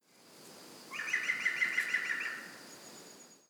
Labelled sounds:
European Green Woodpecker (Picus viridis)
- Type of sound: song
- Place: Causses du Quercy Natural Regional Park (near Caniac-du-Causse), Lot, Occitanie, France
- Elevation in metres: 340
- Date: 2021-04-17 15:05